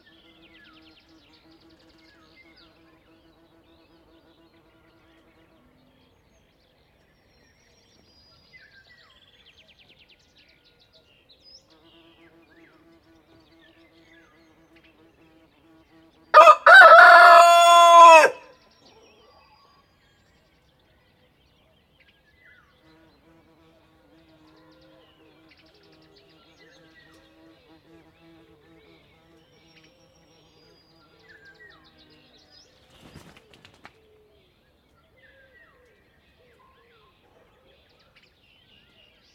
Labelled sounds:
Red Junglefowl (Gallus gallus)
- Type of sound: song